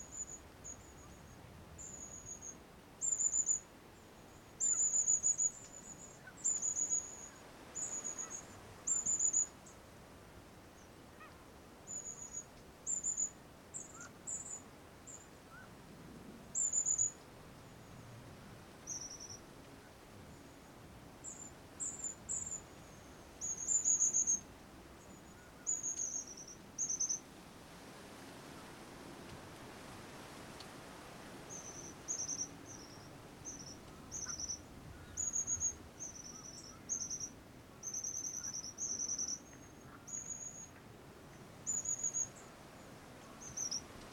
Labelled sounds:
Long-tailed Tit (Aegithalos caudatus)
- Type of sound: call